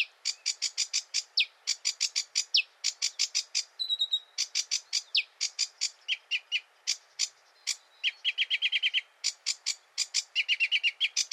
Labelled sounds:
Sedge Warbler (Acrocephalus schoenobaenus)
- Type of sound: song